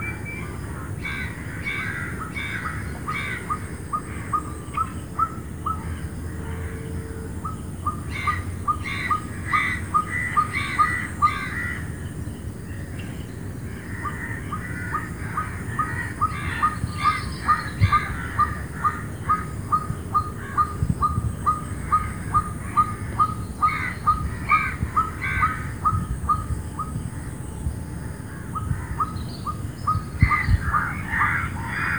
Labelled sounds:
White-breasted Waterhen (Amaurornis phoenicurus)
- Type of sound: call
- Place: Indian Institute of Technology Bombay, Mumbai Suburban, Maharashtra, India
- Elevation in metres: 50
- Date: 2020-07-25 18:30